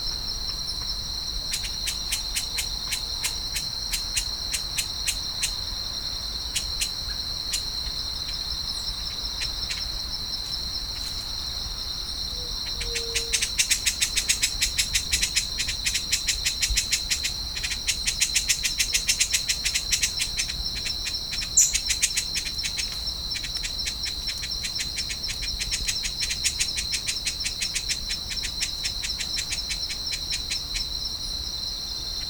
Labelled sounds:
Red-crowned Ant Tanager (Habia rubica)
- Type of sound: alarm call
- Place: Campo Mourão, Paraná, Brazil
- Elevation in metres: 650
- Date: 2015-06-02 18:00